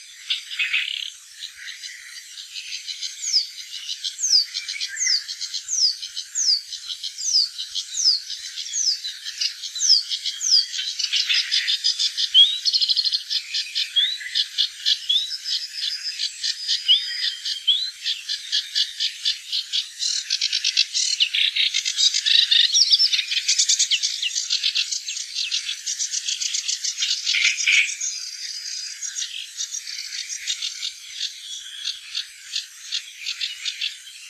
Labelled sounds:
Sedge Warbler (Acrocephalus schoenobaenus)
- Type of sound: song
- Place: Biosphärenreservat Spreewald (near Alt Zauche-Wußwerk), Brandenburg, Germany
- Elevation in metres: 50
- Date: 2013-05-20 07:00